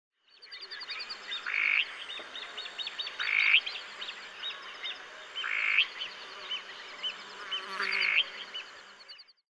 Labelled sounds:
Croaking Cisticola (Cisticola natalensis)